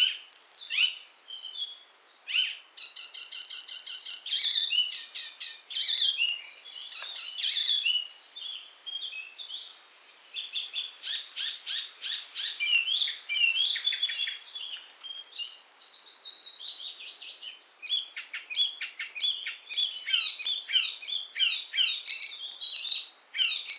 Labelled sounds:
Icterine Warbler (Hippolais icterina)